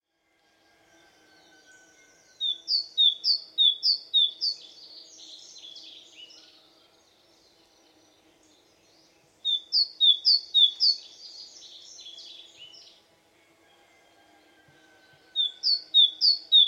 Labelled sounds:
Japanese Tit (Parus minor)
- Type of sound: song
- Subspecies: minor
- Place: Muchinka, Russian Federation
- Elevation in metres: 160
- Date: 2016-05-19 05:36
- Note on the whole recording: or hybrid with Great Tit (Parus major)?